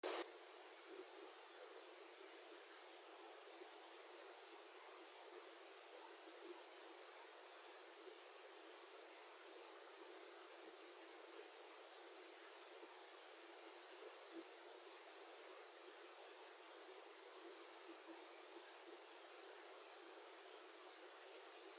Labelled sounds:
Long-tailed Tit (Aegithalos caudatus)
- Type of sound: call
- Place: Siebentischwald, Augsburg, Bavarian Swabia, Bavaria, Germany
- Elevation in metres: 500
- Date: 2017-11-08 11:30